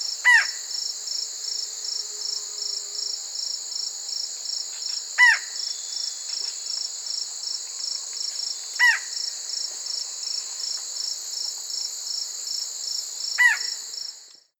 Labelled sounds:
Mouse-colored Antshrike (Thamnophilus murinus)
- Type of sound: call
- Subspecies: canipennis
- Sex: male
- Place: Reserva Natural Palmarí, Rio Javarí, AM, Brazil
- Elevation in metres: 80
- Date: 2019-01-13 08:00
- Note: same ind. as XC452943